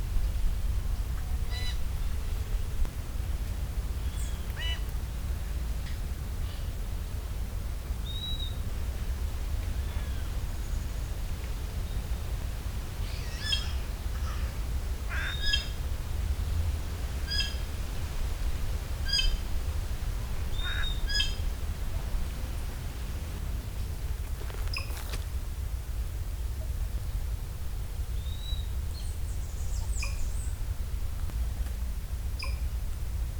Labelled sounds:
White-naped Jay (Cyanocorax cyanopogon)
- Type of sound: call